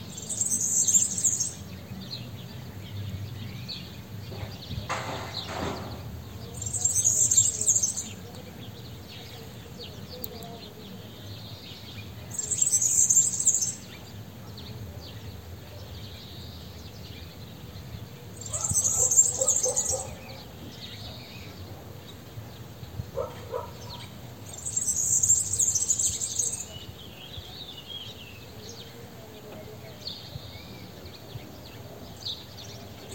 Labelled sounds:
European Serin (Serinus serinus)
- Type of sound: song